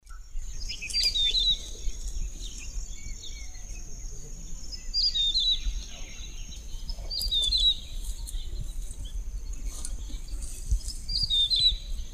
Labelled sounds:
Slender-billed Babbler (Argya longirostris)
- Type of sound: song
- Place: Chitwan, Narayani, Central Development Region, Nepal
- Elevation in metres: 190
- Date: 2008-02-18